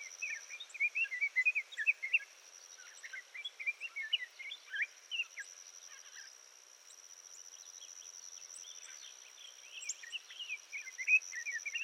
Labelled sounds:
Scott's Oriole (Icterus parisorum)
- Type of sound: subsong